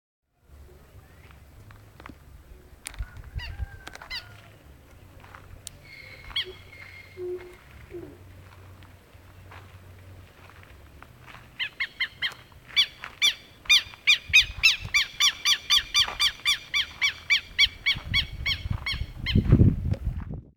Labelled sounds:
Southern Lapwing (Vanellus chilensis)
- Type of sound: alarme
- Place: Pão de Acúcar-Alagoas-Brasil, Brazil
- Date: 2012-03-08 0:20
- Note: quero quero .gravado em um tanque onde corre detritos de um matadouro público.Pão de Açúcar-alagoas-Brasil